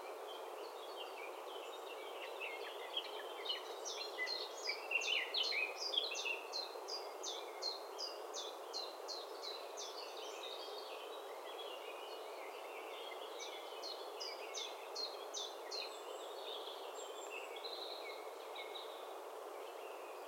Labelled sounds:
Eurasian Blackcap (Sylvia atricapilla)
- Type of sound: song